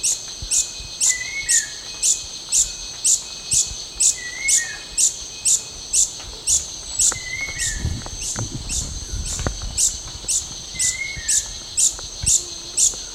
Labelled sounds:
Long-billed Hermit (Phaethornis longirostris)
- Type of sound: song